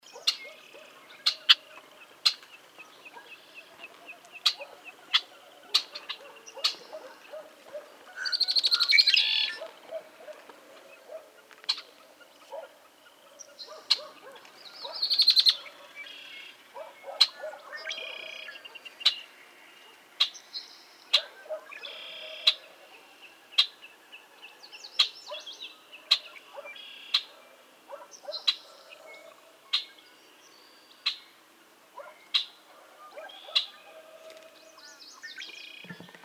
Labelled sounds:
Red-winged Blackbird (Agelaius phoeniceus)
- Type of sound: call, song
- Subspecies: arctolegus
- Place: Rocky View County, Division No. 6, Alberta, Canada
- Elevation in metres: 1300
- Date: 2014-06-08 21:53